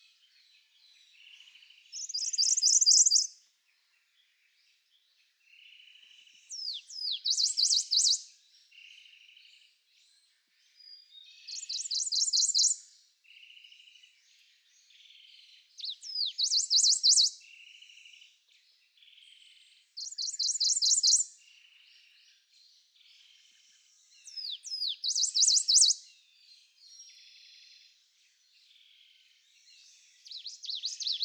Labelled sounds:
Ijima's Leaf Warbler (Phylloscopus ijimae)
- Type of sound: song
- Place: Miyakejima--Tairo-ike, Japan
- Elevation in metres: 20
- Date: 2009-06-08 08:30